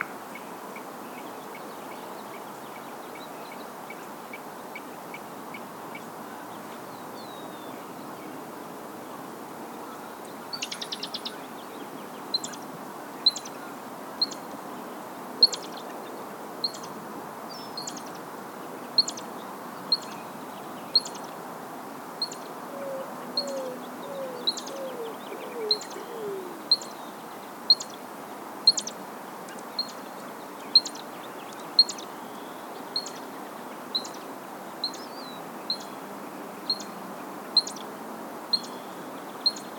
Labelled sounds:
Greater Roadrunner (Geococcyx californianus)
- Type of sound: call